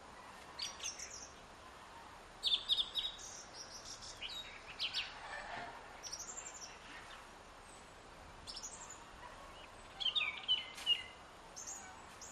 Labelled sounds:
Song Thrush (Turdus philomelos)
- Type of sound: song